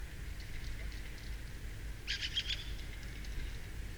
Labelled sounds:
Fieldfare (Turdus pilaris)
- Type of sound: nocturnal flight call
- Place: Arrondissement d'Orléans (near Chécy), Loiret, Centre-Val de Loire, France
- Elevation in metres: 110
- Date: 2022-10-26 21:00